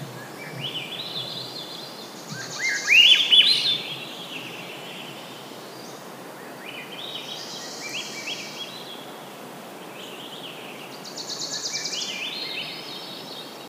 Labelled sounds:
Swainson's Thrush (Catharus ustulatus)
- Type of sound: song